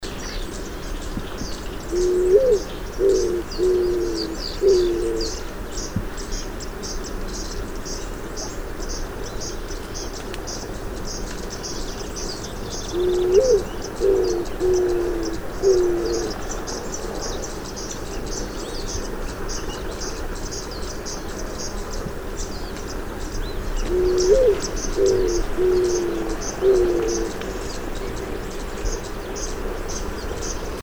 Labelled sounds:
Eared Dove (Zenaida auriculata)
- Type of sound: song
- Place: rd Mollepata--Salcantay, Provincia de Anta, Cuzco, Peru
- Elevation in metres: 3400
- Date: 2018-06-02 06:43